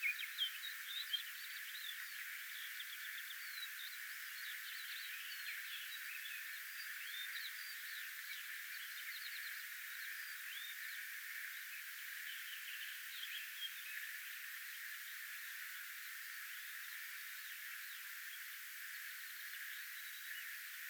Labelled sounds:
Eurasian Skylark (Alauda arvensis)
- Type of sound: flight call